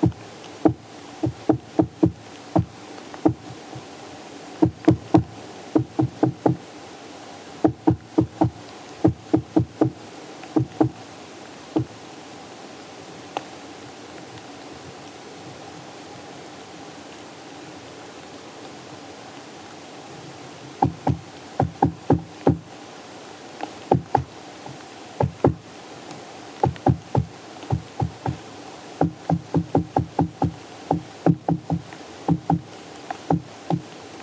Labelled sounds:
Black Woodpecker (Dryocopus martius)
- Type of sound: drumming